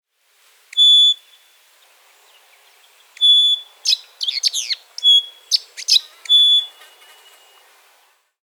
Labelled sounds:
Black Honeyeater (Sugomel niger)
- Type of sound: song
- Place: Nombinnie Nature Reserve, New South Wales, Australia
- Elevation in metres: 160
- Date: 2021-10-08 08:00